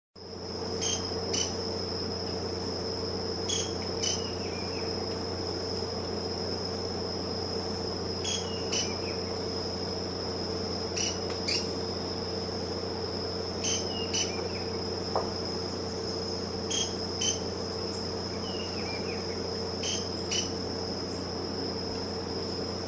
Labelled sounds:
Scale-crested Pygmy Tyrant (Lophotriccus pileatus)
- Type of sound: call
- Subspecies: pileatus
- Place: ACP Amuicha Entza, Zamora, Zamora Chinchipe, Ecuador
- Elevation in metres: 1700
- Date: 2013-12-22 12:30
- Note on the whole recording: En el fondo se escucha el ruido de un generador de energía de una zona de explotación minera. La grabación corresponde al mismo individuo del registro XC168486